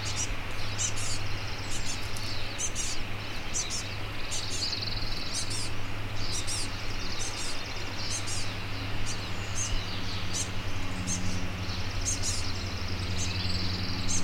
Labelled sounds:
Chestnut-backed Chickadee (Poecile rufescens)
- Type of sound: call